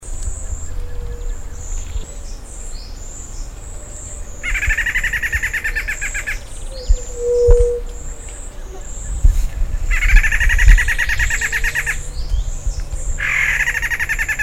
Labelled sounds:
Black-crested Antshrike (Sakesphorus canadensis)
- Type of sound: call
- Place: Albania (Guajira), Colombia
- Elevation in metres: 400
- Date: 2005-06-15 08:00